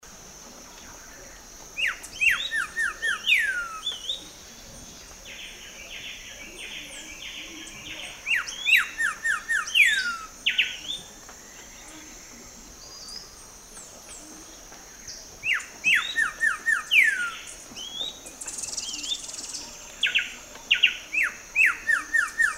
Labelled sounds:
Blue-grey Saltator (Saltator coerulescens)
- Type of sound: song
- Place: Musacarucha, Loreto, Peru
- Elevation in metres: 150
- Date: 2013-06-05 06:30